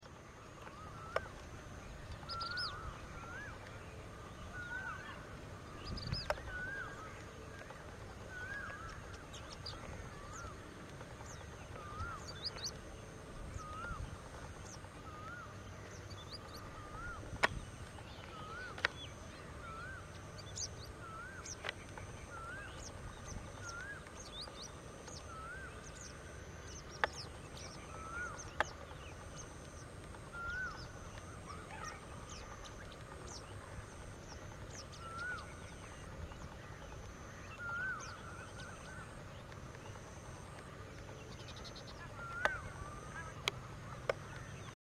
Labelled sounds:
Bengal Bush Lark (Mirafra assamica)
- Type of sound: song
- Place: Durgapur, Bardhaman, West Bengal, India
- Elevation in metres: 80
- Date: 2014-05-04 07:00
- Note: Equipment: Canon Poweshot SX150IS